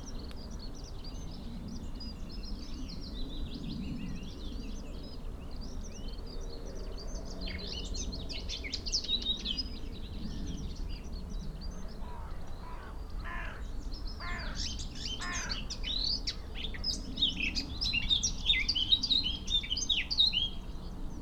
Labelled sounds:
Eurasian Blackcap (Sylvia atricapilla)
- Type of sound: song